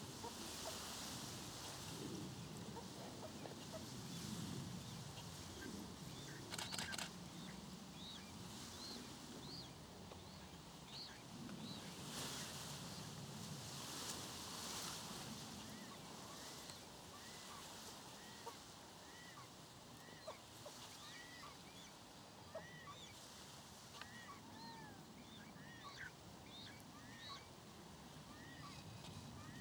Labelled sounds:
Red-throated Loon (Gavia stellata)